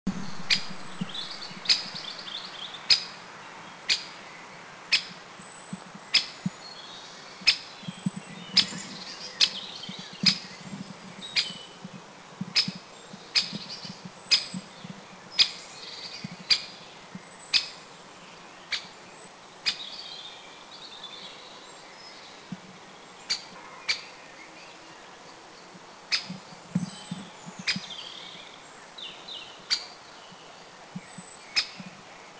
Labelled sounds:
Great Spotted Woodpecker (Dendrocopos major)
- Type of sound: call
- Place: Viersel, Antwerp, Flanders, Belgium
- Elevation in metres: 10
- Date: 2010-05-15 08:00